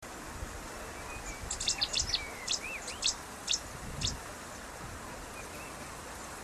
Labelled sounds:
Cetti's Warbler (Cettia cetti)
- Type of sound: begging call
- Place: Sítio de Cabanas, São Vicente, Braga, Braga, Portugal
- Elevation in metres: 150
- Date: 2019-04-14 13:23